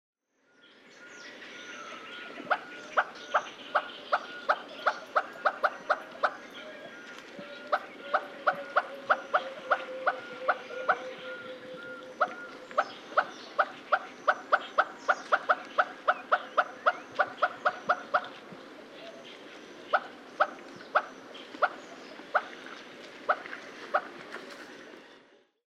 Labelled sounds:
Northern Red-billed Hornbill (Tockus erythrorhynchus)